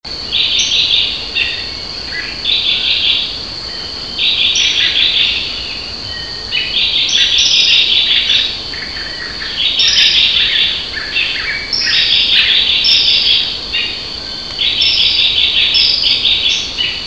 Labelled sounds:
Bar-throated Apalis (Apalis thoracica)
- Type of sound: song
- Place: Nyumbanitu, Udzungwa Mts, Iringa Region, Tanzania
- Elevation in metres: 1720
- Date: 1992-03-24 06:30